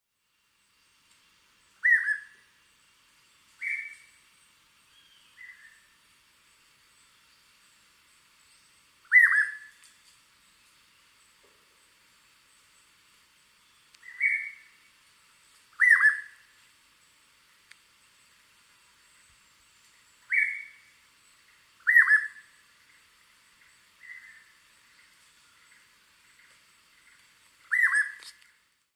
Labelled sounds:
Bar-bellied Pitta (Hydrornis elliotii)
- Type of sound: call, duet
- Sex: female, male
- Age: adult
- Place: Dong Nai, Tân Phú, Đồng Nai, Vietnam
- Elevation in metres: 140
- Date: 2020-01-23 11:00
- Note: Male calling the female